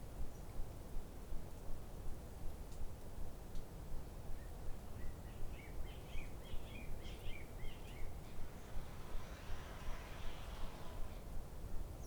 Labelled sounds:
Chatham Snipe (Coenocorypha pusilla)